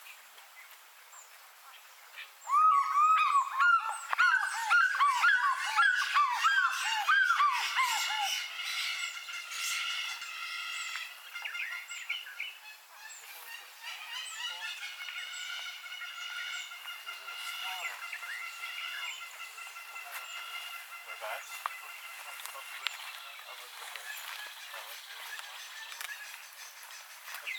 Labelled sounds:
Hamerkop (Scopus umbretta)
- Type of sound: call, flight call
- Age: adult
- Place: Awasa, Sidama, Southern Nations, Nationalities, and People's Region, Ethiopia
- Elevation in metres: 1700
- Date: 2019-10-28 08:00
- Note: Calls from several individuals taking flight and flying off near the lake's shore